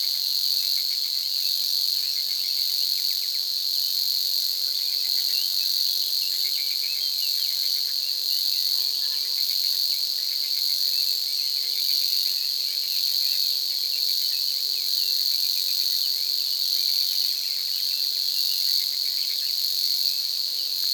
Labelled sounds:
Savi's Warbler (Locustella luscinioides)